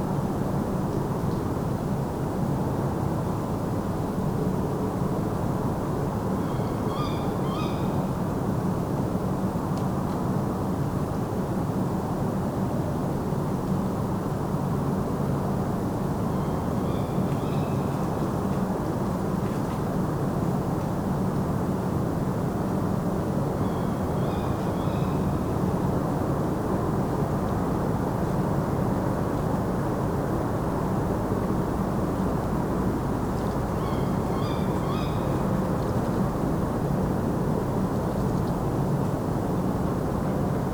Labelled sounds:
Tawny Owl (Strix aluco)